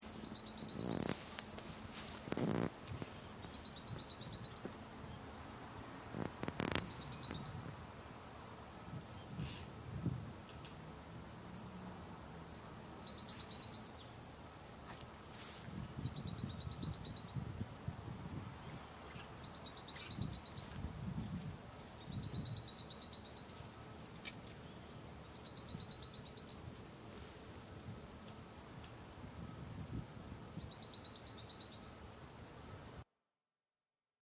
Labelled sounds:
Dark-eyed Junco (Junco hyemalis)
- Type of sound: song
- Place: North Hempstead (near Williston Park), Nassau County, New York, United States
- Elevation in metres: 38
- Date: 2014-03-27 02:30
- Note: I noted the first Dark-eyed Junco song in my yard on March 26, 2014. I finally got a decent recording on March 27. A Junco was singing in a dense cedar tree only 15 feet from me while I recorded him. I later edited the recording slightly, but only in order to cut out human talking and long periods where the bird was not singing. It was a fair day, the sun was out and it was around 38 degrees farenheit